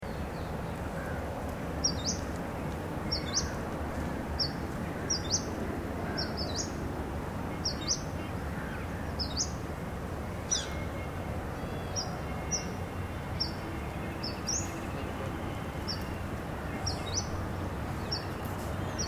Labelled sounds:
Hume's Leaf Warbler (Phylloscopus humei)
- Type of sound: call
- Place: Harike Lake, Punjab, India
- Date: 2011-02-05